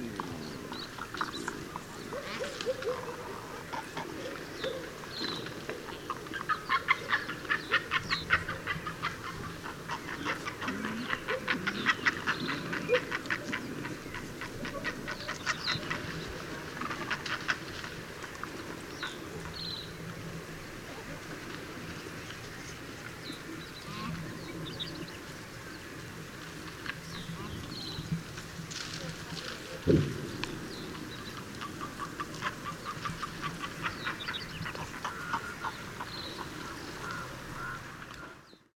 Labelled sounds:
Great Egret (Ardea alba)
- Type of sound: song